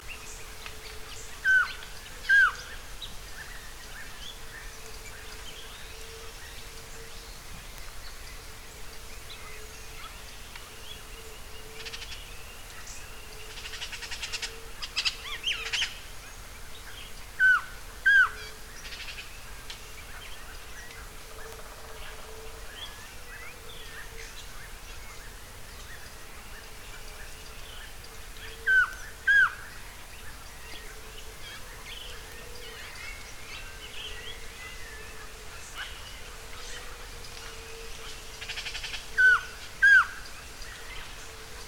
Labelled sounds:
Collared Trogon (Trogon collaris)
- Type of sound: song
- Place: Pluma Hidalgo, Oaxaca, Mexico
- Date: 2001-03-14 07:00
- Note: ID certainty 100%. (Archiv. tape 122 side A track 41 seq. B)